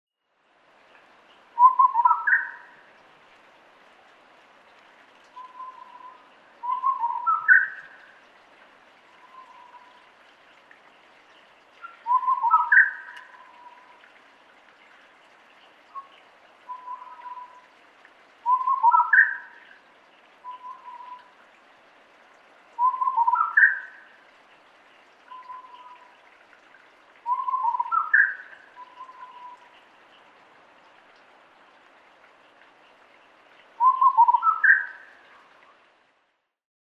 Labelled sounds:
Sri Lanka Scimitar Babbler (Pomatorhinus melanurus)